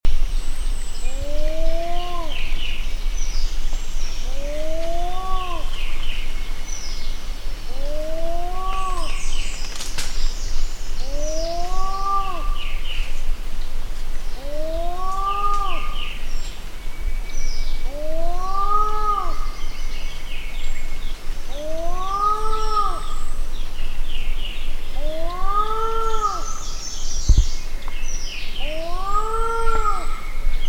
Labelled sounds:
Blyth's Tragopan (Tragopan blythii)
- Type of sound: song
- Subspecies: molesworthi
- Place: Eaglenest Wildlife Sanctuary, Arunachal Pradesh, India
- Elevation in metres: 2200
- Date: 2012-04-25 07:00
- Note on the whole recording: Missed the first couple of quiet calls that preceded this series. Presumably a male - singing from upslope, possilbly in a tree